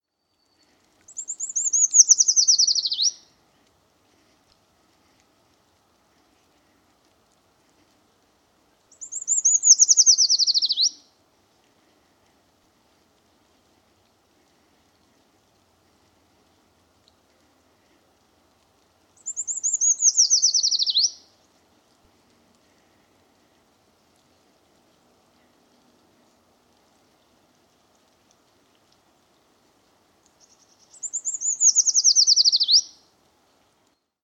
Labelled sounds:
Eurasian Treecreeper (Certhia familiaris)
- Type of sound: song
- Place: Ekmans, Umeå, Västerbottens län, Sweden
- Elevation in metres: 10
- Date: 2020-04-02 13:00